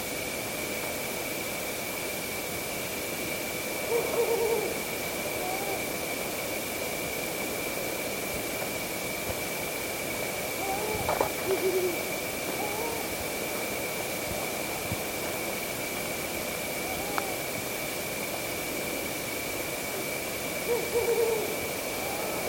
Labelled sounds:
Brown Wood Owl (Strix leptogrammica)
- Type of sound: call
- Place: Tamhini, Pune, India
- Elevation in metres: 600
- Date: 2011-03-16 02:25